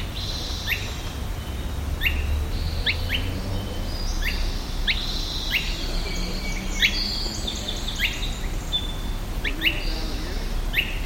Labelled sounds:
Swainson's Thrush (Catharus ustulatus)
- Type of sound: call